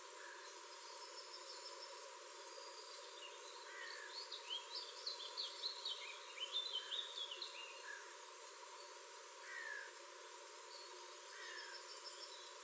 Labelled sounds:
Eurasian Blackcap (Sylvia atricapilla)
- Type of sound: song